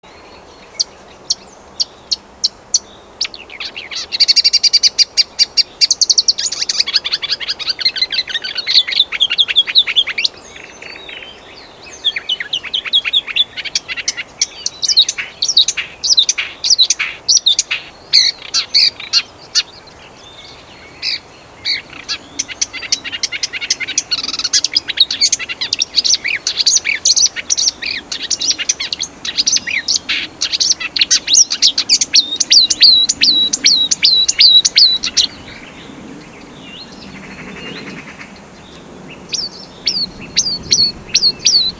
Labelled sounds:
Marsh Warbler (Acrocephalus palustris)
- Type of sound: song
- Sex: male
- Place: Cheboksary, gorod Cheboksary, Республика Чувашская - Чувашия, Russian Federation
- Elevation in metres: 190
- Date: 2014-06-08 09:30